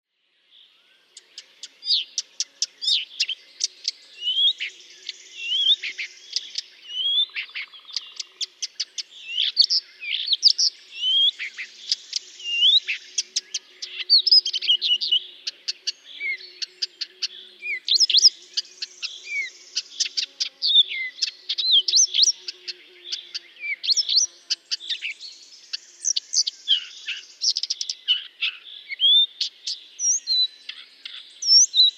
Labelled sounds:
Blyth's Reed Warbler (Acrocephalus dumetorum)
- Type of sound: song
- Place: Dvietes paliene, Ilūkstes novads, Latvia
- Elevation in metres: 100
- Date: 2012-05-26 07:30
- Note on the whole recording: Somewhat hurried day-time (morning) song